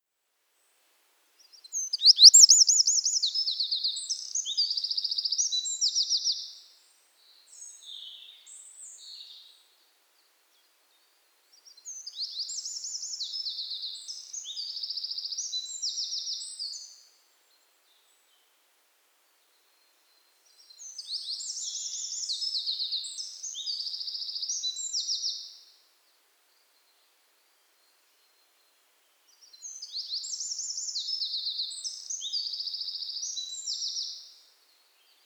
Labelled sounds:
Eurasian Wren (Troglodytes troglodytes)
- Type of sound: song
- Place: Gmina Uście Gorlickie (near Wysowa-Zdrój), gorlicki, Małopolskie, Poland
- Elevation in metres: 650
- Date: 2020-07-13 05:20